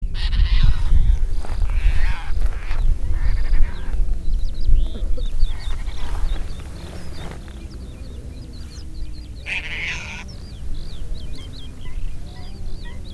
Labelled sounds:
Caspian Tern (Hydroprogne caspia)
- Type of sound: flight call
- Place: Priyutnenskiy rayon, Respublika Kalmykiya, Russian Federation
- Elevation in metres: 10
- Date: 2017-04-13 07:30